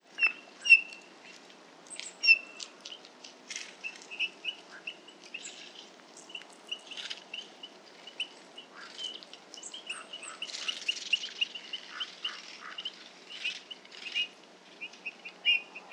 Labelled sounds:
Eurasian Bullfinch (Pyrrhula pyrrhula)
- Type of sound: call
- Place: Baggböle, Umeå, Västerbottens län, Sweden
- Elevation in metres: 10
- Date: 2021-11-29 13:00